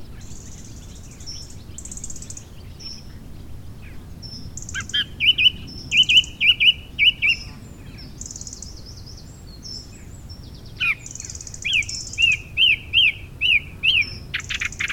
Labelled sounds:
Song Thrush (Turdus philomelos)
- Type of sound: song